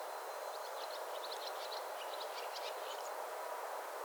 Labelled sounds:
Barn Swallow (Hirundo rustica)
- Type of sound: song
- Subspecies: tytleri
- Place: Rechka Mishiha village at Baikal Ringing Station, Tankhoy, Irkutsk, Russian Federation
- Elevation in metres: 461
- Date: 2018-05-26 14:21